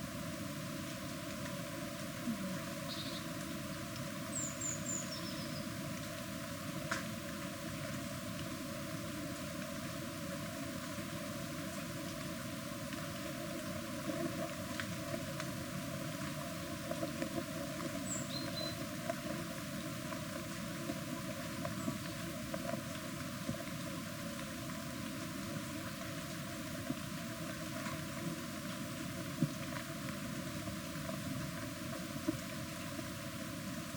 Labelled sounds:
Common Blackbird (Turdus merula)